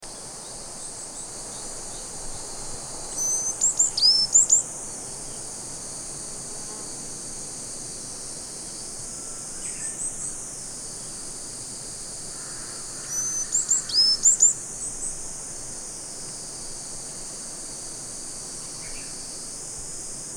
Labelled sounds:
Varied Tit (Sittiparus varius)
- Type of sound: song
- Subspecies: amamii
- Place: Oku area, Kunigami, Okinawa Prefecture, Japan
- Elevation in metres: 190
- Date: 2013-06-14 08:19